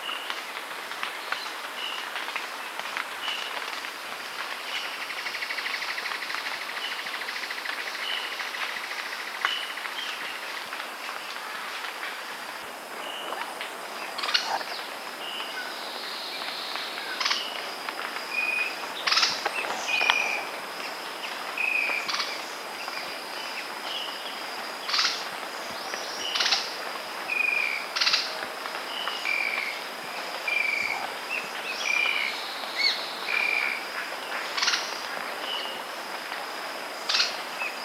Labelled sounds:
Alagoas Foliage-gleaner (Philydor novaesi)